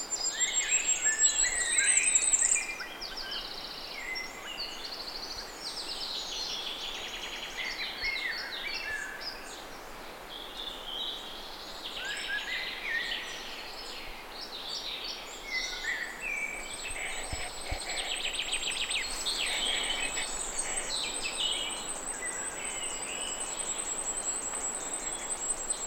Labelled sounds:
Common Firecrest (Regulus ignicapilla)
- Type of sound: song